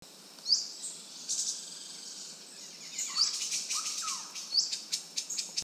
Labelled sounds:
Salvadori's Antwren (Myrmotherula minor)
- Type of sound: call
- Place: São Miguel Arcanjo, São Paulo, Brazil
- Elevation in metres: 800
- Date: 2020-06-19 06:30
- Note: FCF 2850